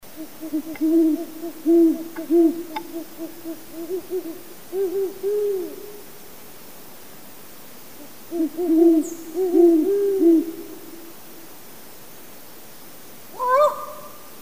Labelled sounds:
Great Horned Owl (Bubo virginianus)
- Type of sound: alarm call, call, song
- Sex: female, male
- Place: Above Utsalady Historic Park, United States
- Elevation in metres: -10
- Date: 2018-09-13 01:30
- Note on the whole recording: At 1:15 I heard a Male and Female Great Horned Owl at fairly close range along with a bark from another species (probably a 3rd owl or possibly a raven/great blue heron). Gathered my gear and went to pursue. Unable to locate visually, I was able to obtain these recordings. The lone barking call I am unable to identify. It appears a Barred Owl joined in and the female GHO may have left. There's also a squeal from another species near the intro likely a White-crowned Sparrow. UPDATE - thanks to Karla, it has been confirmed the up close barking is that of the female